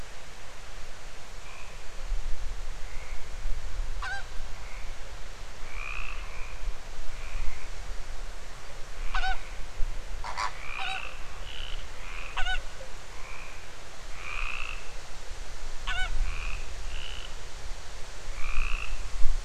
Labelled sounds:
Greater Flamingo (Phoenicopterus roseus)
- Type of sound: nocturnal flight call
- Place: Arrondissement d'Arles (near Arles), Bouches-du-Rhone, Provence-Alpes-Côte d'Azur, France
- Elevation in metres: 0
- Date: 2024-04-10 01:00